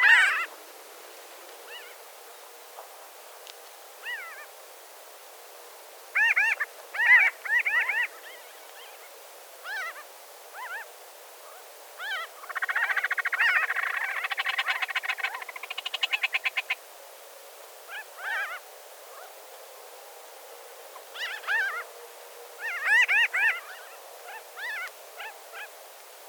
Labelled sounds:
Pinyon Jay (Gymnorhinus cyanocephalus)
- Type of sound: call